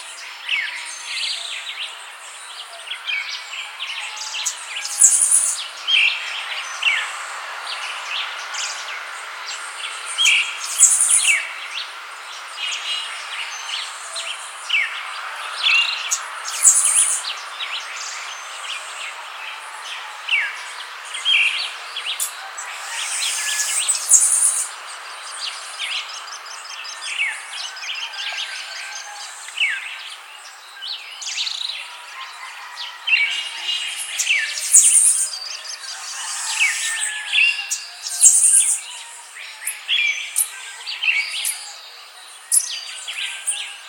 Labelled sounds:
Black-faced Grassquit (Melanospiza bicolor)